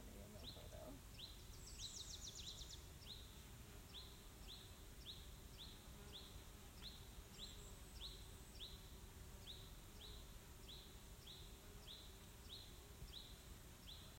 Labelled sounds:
Hutton's Vireo (Vireo huttoni)
- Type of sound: call
- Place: Crescent City, Del Norte County, California, United States
- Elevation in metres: 240
- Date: 2018-05-27 11:00
- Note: Unknown bird calling in a redwood forest. Never seen